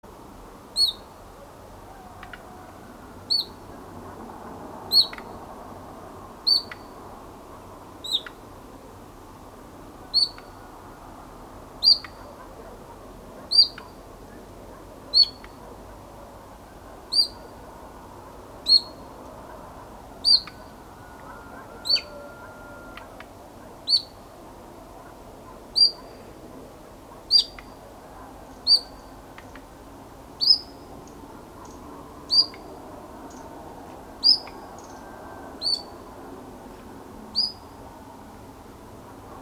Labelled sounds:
Common Chiffchaff (Phylloscopus collybita)
- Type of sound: call
- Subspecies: tristis
- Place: Yashkul', Yashkulsky District, Republic of Kalmykia, Russian Federation
- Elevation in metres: -10
- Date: 2023-09-11 18:30